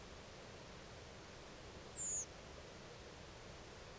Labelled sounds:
Redwing (Turdus iliacus)
- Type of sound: nocturnal flight call
- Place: Marki, powiat wołomiński, mazowieckie, Poland
- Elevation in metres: 80
- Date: 2021-03-15 01:00